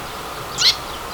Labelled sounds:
Little Tern (Sternula albifrons)
- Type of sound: call
- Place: Cabanas de Tavira (near Cabanas), Tavira, Faro, Portugal
- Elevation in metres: 0
- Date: 2019-05-04 11:23